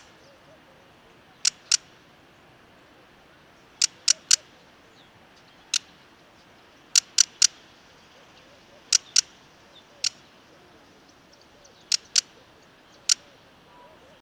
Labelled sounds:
Masked Shrike (Lanius nubicus)
- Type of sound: call